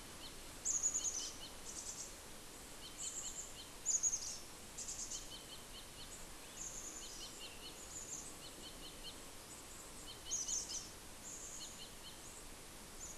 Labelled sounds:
Chestnut-backed Chickadee (Poecile rufescens)
- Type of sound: call
- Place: Alder Island, Haida Gwaii, British Columbia, Canada
- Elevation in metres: 30
- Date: 2013-06-30 06:30
- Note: No modifications of recording made with SM2. More than one individual